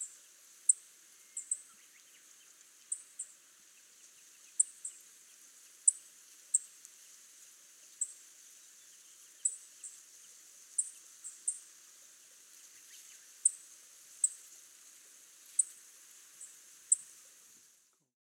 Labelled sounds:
Black-faced Bunting (Emberiza spodocephala)